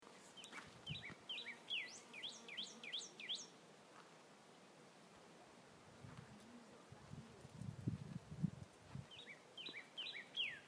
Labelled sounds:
Northern Cardinal (Cardinalis cardinalis)
- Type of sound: song
- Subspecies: superbus
- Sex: male
- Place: Santa Maria River, La Paz County, Arizona, United States
- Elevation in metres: 380
- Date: 2016-05-05 09:30
- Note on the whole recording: Singing from the top of a large honey mesquite about 30' from me. This is nearing the westernmost reach of the Northern Cardinal's range